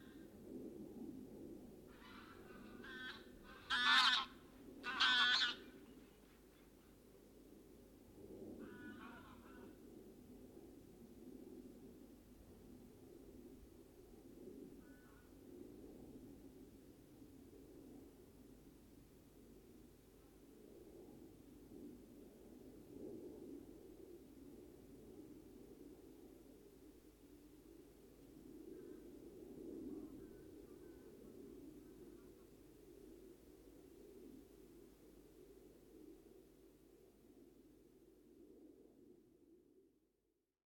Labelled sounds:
Greylag Goose (Anser anser)